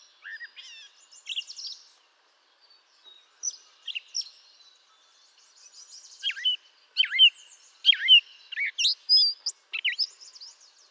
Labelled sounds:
Grey Catbird (Dumetella carolinensis)
- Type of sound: song